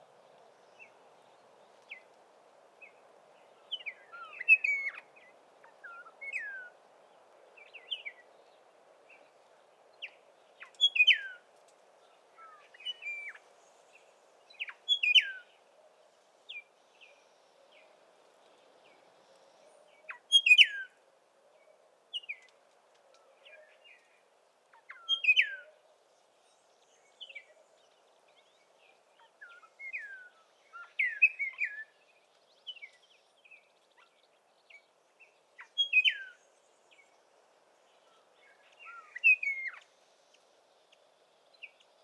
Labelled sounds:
Red-winged Starling (Onychognathus morio)
- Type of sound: call